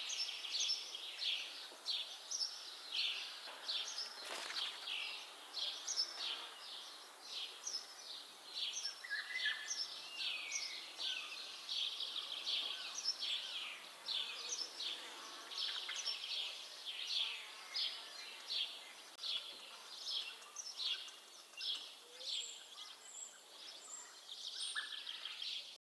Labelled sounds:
Common Starling (Sturnus vulgaris)